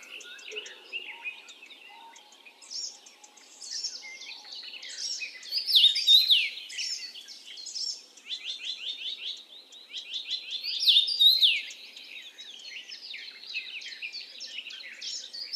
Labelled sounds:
Common Rosefinch (Carpodacus erythrinus)
- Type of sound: song